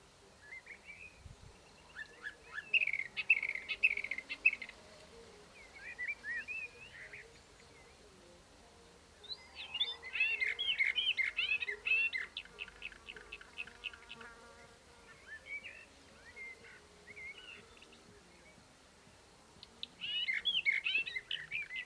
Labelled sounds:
Eastern Orphean Warbler (Curruca crassirostris)
- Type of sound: song